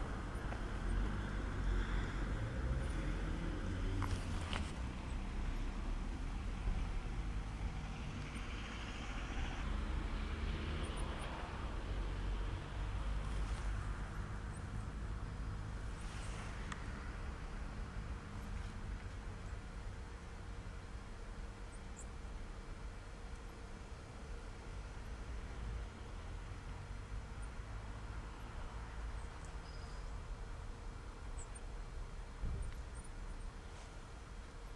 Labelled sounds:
Goldcrest (Regulus regulus)
- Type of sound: call